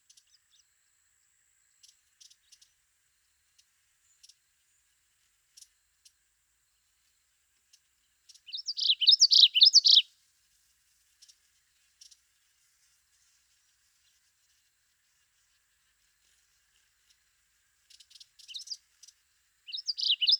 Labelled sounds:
Common Yellowthroat (Geothlypis trichas)
- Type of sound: song